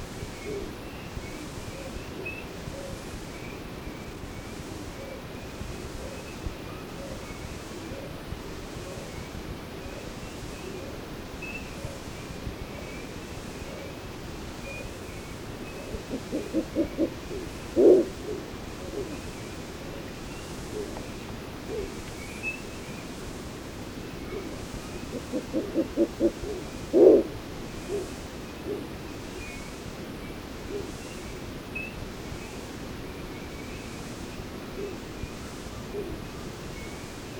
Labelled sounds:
Rufous-banded Owl (Strix albitarsis)
- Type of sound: song